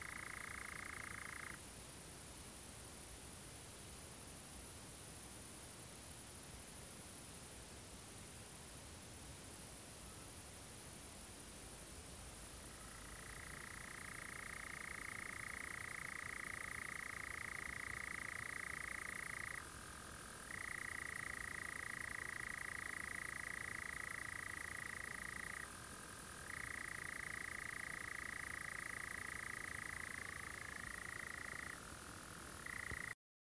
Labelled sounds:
European Nightjar (Caprimulgus europaeus)
- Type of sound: song